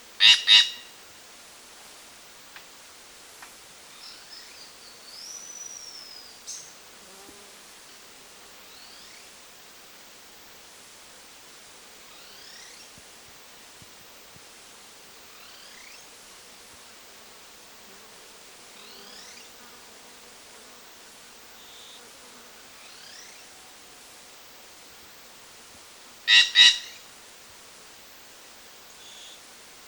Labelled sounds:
Green Jay (Cyanocorax luxuosus)
- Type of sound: call